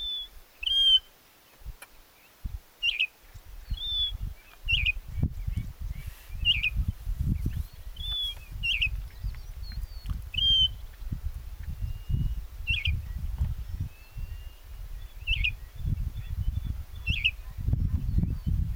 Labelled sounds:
Eastern Clapper Lark (Mirafra fasciolata)
- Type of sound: call